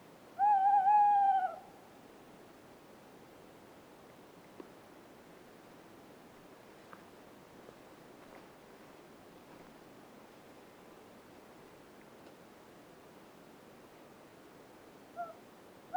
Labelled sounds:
Tawny Owl (Strix aluco)
- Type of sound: song